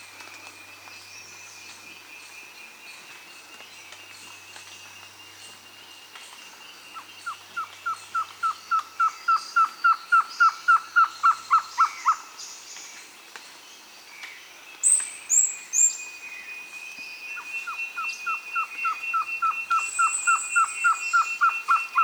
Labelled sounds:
Surucua Trogon (Trogon surrucura)
- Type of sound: song